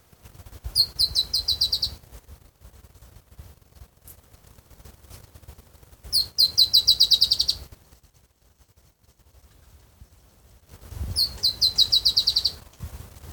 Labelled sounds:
Dusky-tailed Antbird (Drymophila malura)
- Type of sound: song
- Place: Nova Hartz, Rio Grande do Sul, Brazil
- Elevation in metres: 650
- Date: 2019-08-17 13:11